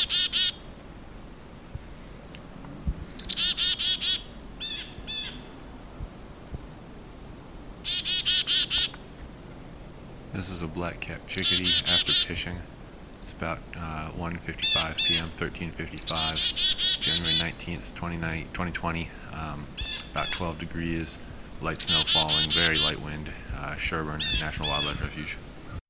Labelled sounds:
Black-capped Chickadee (Poecile atricapillus)
- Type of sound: call